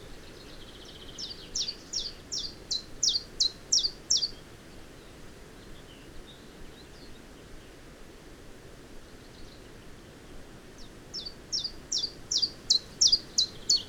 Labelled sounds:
Common Chiffchaff (Phylloscopus collybita)
- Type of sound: song